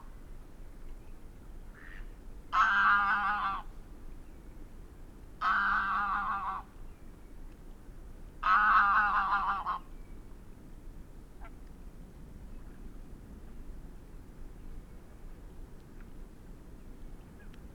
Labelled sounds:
Greylag Goose (Anser anser)
- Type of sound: call
- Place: Dervaig, Argyll and Bute, Scotland, United Kingdom
- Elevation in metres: 0
- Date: 2013-04-14 04:25
- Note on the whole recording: Greylag calls ... not filtered ... parabolic ... wind and rain